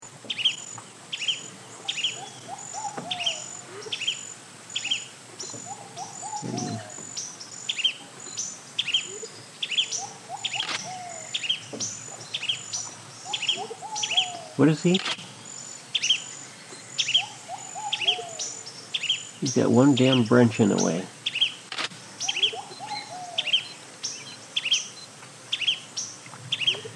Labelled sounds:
Amazonian Inezia (Inezia subflava)
- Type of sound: call
- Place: Flor d'Oro, Noel Kempff Mercado NP, Santa Cruz, Bolivia
- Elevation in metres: 200
- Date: 2001-10-07 7:40
- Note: Recorded from a boat on the Río Itenez (aka Rio Guapore in Brazil)